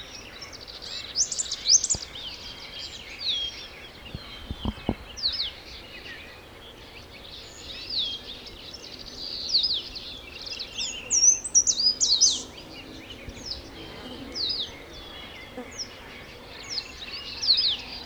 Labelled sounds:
Fairy Flycatcher (Stenostira scita)
- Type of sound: call